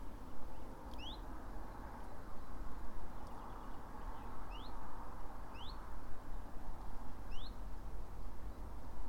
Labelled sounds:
Common Chiffchaff (Phylloscopus collybita)
- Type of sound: call
- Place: Great Britain (near West Ayton), North Yorkshire, England, United Kingdom
- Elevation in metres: 70
- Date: 2021-04-12 07:30